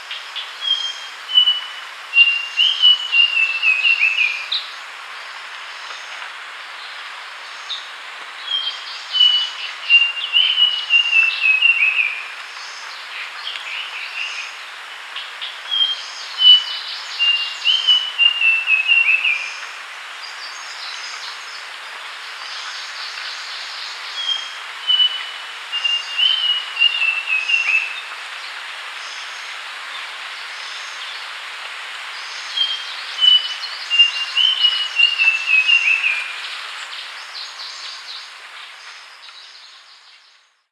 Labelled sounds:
Pale Blue Flycatcher (Cyornis unicolor)
- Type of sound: song